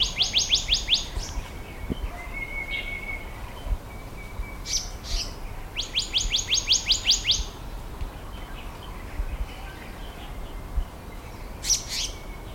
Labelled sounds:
Black-naped Monarch (Hypothymis azurea)
- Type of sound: call, song
- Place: 德心宮, Taiwan
- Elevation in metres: 10
- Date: 2023-03-05 07:54